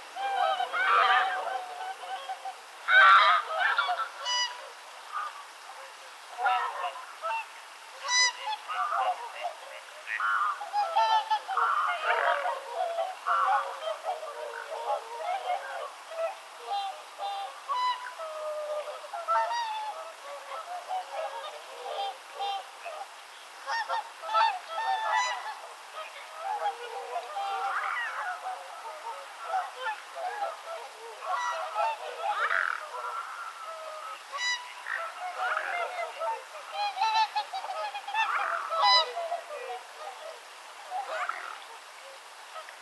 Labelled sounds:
Whooper Swan (Cygnus cygnus)